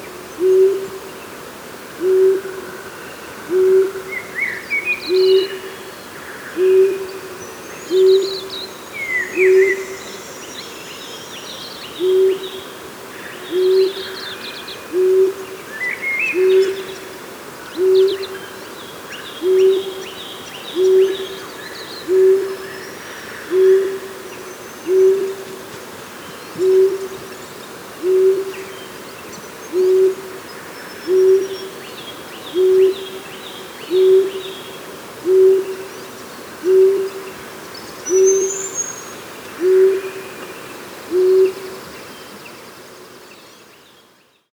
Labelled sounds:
Brush Bronzewing (Phaps elegans)
- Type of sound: song